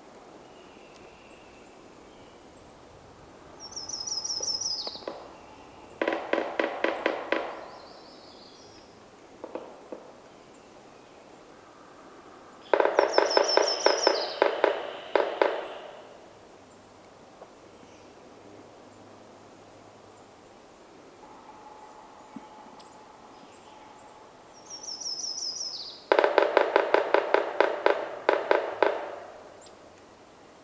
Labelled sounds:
Myrtle Warbler (Setophaga coronata)
- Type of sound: song